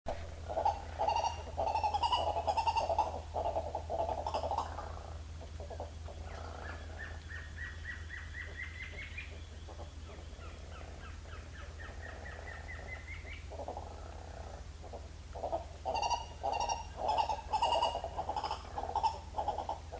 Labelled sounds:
Green Ibis (Mesembrinibis cayennensis)
- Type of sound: song
- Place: vereda El Delirio, Orocue, Casanare, Colombia
- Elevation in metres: 130
- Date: 2011-07-09 17:30
- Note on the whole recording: Interior bosque de Galería